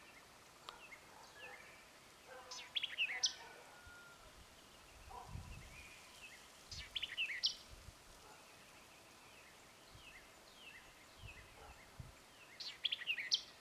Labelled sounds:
White-eyed Vireo (Vireo griseus)
- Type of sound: song
- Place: Hephzibah, GA, United States
- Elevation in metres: 90
- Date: 2013-04-09 17:00
- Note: Same bird(s) as XC131889